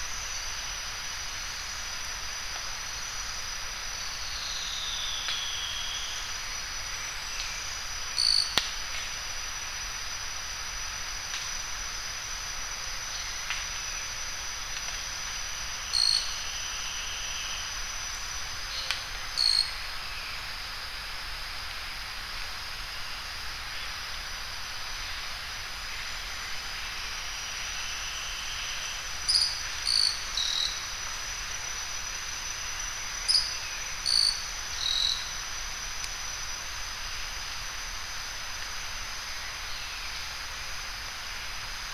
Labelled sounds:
Short-tailed Pygmy Tyrant (Myiornis ecaudatus)